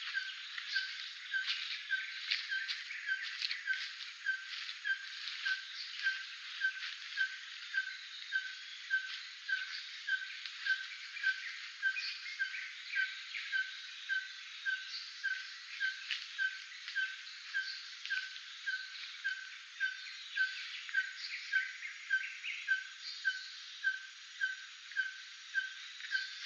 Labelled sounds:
Chestnut Wattle-eye (Platysteira castanea)
- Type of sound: song